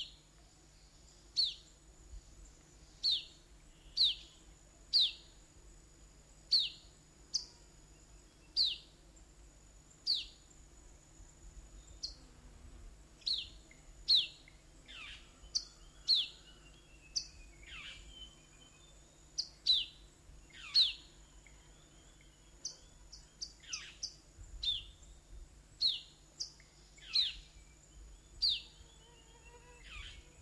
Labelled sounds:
Olive-backed Sunbird (Cinnyris jugularis)
- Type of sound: song